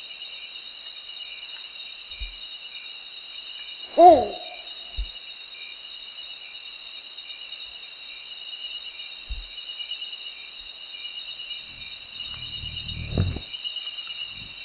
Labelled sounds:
Black-banded Owl (Strix huhula)
- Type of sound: call